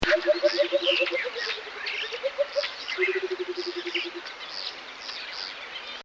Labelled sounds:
White-browed Coucal (Centropus superciliosus)
- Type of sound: call
- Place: Gashora, Bugesera, Rwanda
- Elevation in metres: 1340
- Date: 2010-04-23 07:25
- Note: 2 birds calling consecutively